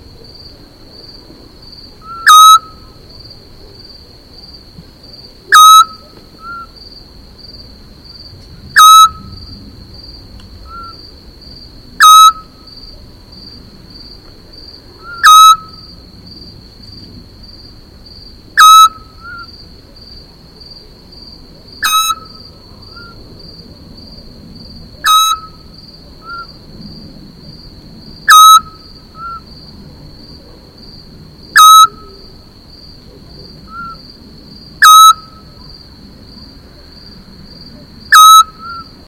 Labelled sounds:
Eurasian Scops Owl (Otus scops)
- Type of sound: song